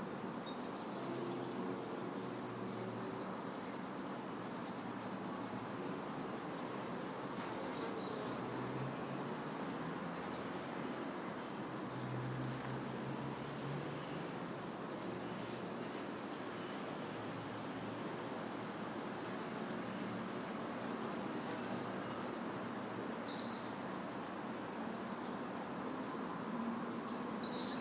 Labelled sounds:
Common Swift (Apus apus)
- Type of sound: call